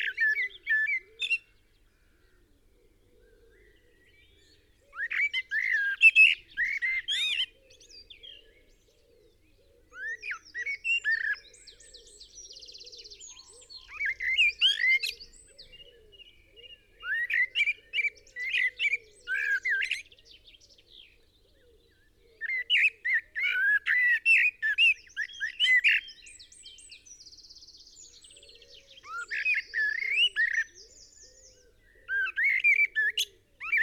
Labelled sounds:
Common Blackbird (Turdus merula)
- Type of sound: song